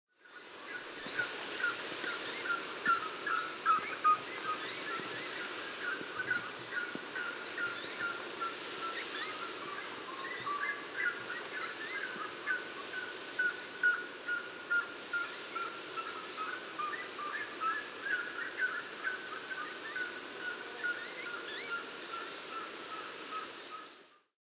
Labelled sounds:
Red-legged Seriema (Cariama cristata)
- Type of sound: song
- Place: Santa Laura pass, Salta, Argentina
- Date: 2013-10-16 09:00